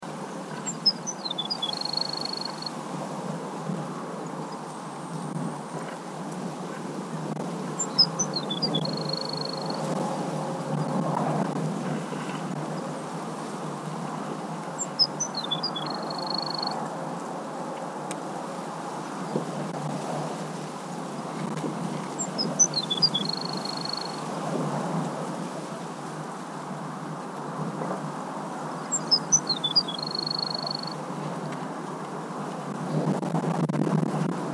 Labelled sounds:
Baird's Sparrow (Centronyx bairdii)
- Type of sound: song
- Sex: male
- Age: adult
- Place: Meadow Springs Ranch (private), Larimer County, Colorado, United States
- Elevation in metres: 1800
- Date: 2019-07-31 06:00
- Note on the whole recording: Highpass filtered (<100Hz), gain increased slightly. Sounds of I-25 in the distance unfortunately. Some wind buffeting